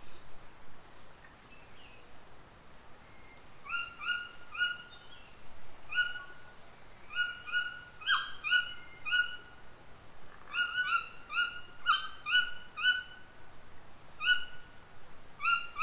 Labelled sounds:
White-throated Toucan (Ramphastos tucanus)
- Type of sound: song